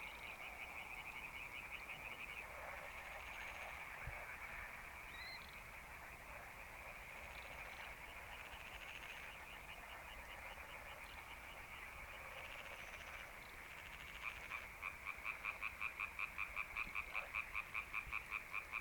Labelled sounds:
Baillon's Crake (Zapornia pusilla)
- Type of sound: song